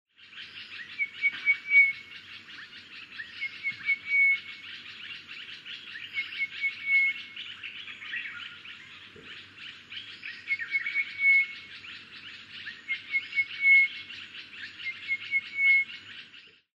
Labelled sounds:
Orange-breasted Bushshrike (Chlorophoneus sulfureopectus)